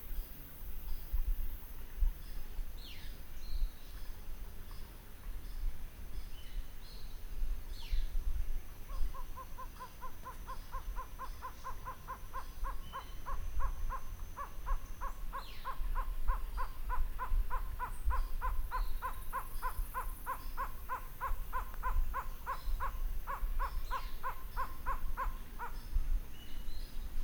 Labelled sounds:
Slaty-tailed Trogon (Trogon massena)
- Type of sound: song